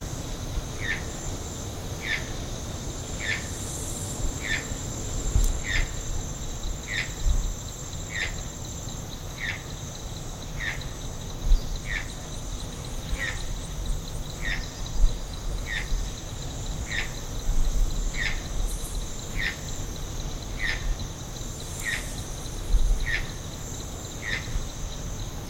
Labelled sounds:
Channel-billed Toucan (Ramphastos vitellinus)
- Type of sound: song
- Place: Presidente Figueiredo, Presidente Figueiredo, Amazonas, Brazil
- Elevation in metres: 90
- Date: 2014-11-23 11:10